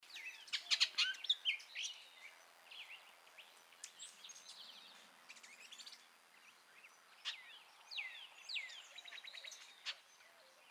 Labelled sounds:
Bullock's Oriole (Icterus bullockii)
- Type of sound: call, song
- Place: Portal, Arizona, United States
- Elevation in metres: 1400
- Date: 2011-06-04 07:06